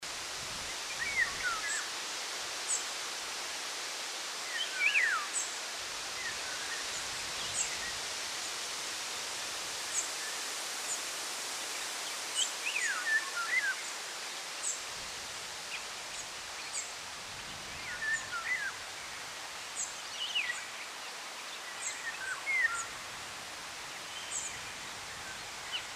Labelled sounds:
Eurasian Golden Oriole (Oriolus oriolus)
- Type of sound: subsong
- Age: adult
- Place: Brandenburg, Döberitzer Heide, E, Germany
- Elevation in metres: 40
- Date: 2022-07-22 11:33
- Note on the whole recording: Several birds heard in the dry oak/birch forests at this site